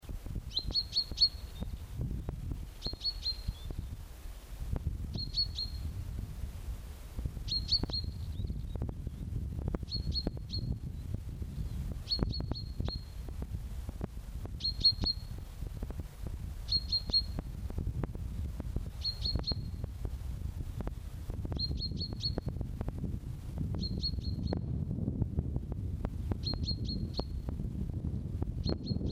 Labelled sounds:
Common Chaffinch (Fringilla coelebs)
- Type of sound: call
- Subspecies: coelebs
- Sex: male
- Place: Parentis-en-Born, Landes forest, Aquitaine, France
- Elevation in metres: 40
- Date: 2013-04-28 15:30
- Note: Bird perched at tree top (Pinus) at forest edge, flying from branch to branch. Maybe an alarm? Bird seen against the sunlight